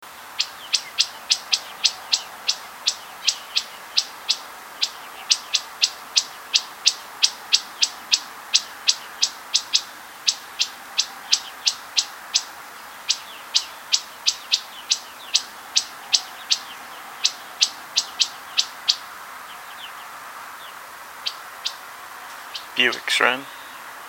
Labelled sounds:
Bewick's Wren (Thryomanes bewickii)
- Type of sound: call
- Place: Smith Bybee Wetlands, North Portland, Multnomah County, Oregon, United States
- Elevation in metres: 0
- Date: 2020-08-02 09:39